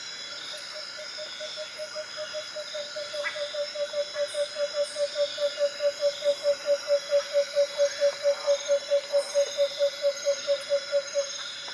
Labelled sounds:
Tawny-bellied Screech Owl (Megascops watsonii)
- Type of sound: song